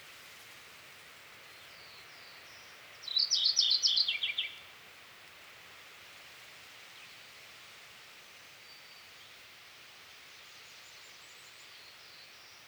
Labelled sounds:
Mourning Warbler (Geothlypis philadelphia)
- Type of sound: song